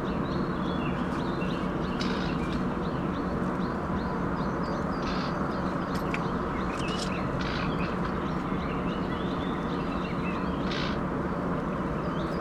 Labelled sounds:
Eurasian Reed Warbler (Acrocephalus scirpaceus)